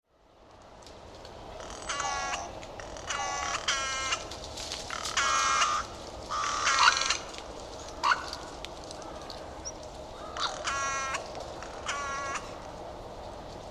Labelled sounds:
Carrion Crow (Corvus corone)
- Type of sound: call
- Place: Touza das Aceñas, O Carreirón, Arousa, Pontevedra, Galicia, Spain
- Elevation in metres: 0
- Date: 2022-08-25 08:30